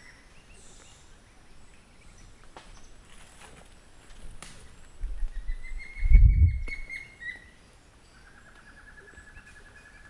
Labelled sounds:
Cocoa Woodcreeper (Xiphorhynchus susurrans)
- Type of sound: song